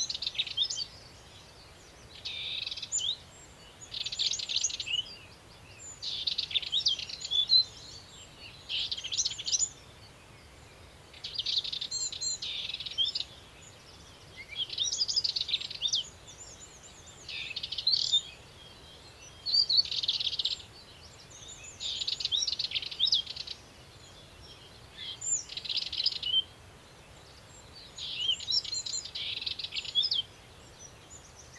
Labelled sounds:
Dartford Warbler (Curruca undata)
- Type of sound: song